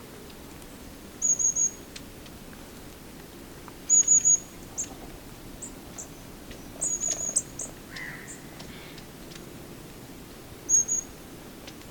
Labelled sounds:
Long-tailed Tit (Aegithalos caudatus)
- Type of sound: call
- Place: De Zoom - Kalmthoutse Heide (near Kalmthout), Antwerpen, Vlaanderen, Belgium
- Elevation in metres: 30
- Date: 2019-07-13 00:00